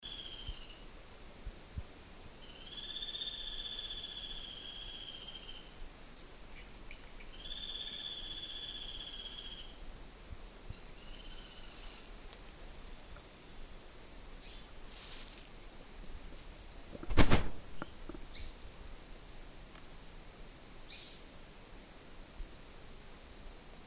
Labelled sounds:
Santa Marta Tapaculo (Scytalopus sanctaemartae)
- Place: RNA El Dorado, Sierra de Santa Marta, Magdalena, Colombia
- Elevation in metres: 1850
- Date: 2009-09-12 12:10